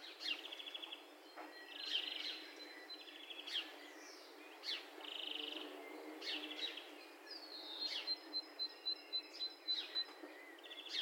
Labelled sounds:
House Sparrow (Passer domesticus)